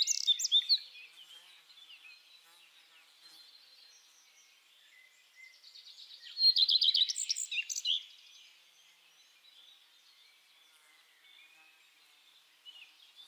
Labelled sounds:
Common Redstart (Phoenicurus phoenicurus)
- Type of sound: song